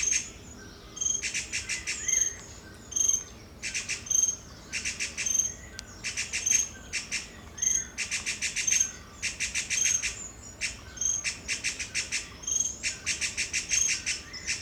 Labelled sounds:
Rufous Sibia (Heterophasia capistrata)
- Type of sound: call